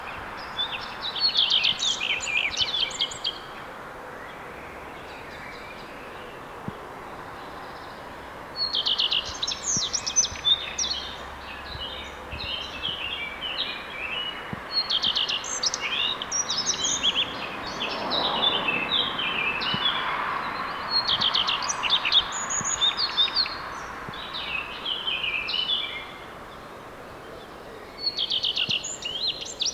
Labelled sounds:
Common Redstart (Phoenicurus phoenicurus)
- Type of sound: song
- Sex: male
- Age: adult
- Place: Chalon-sur-Saône, Saône-et-Loire, Bourgogne-Franche-Comté, France
- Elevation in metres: 190
- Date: 2020-05-02 06:30